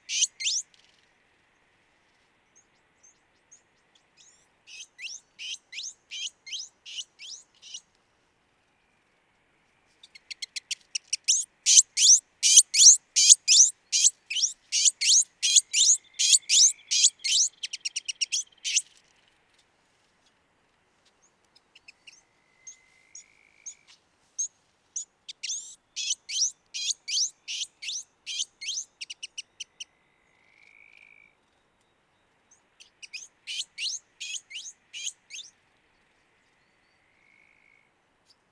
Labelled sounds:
Plain-tailed Warbling Finch (Microspingus alticola)
- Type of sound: song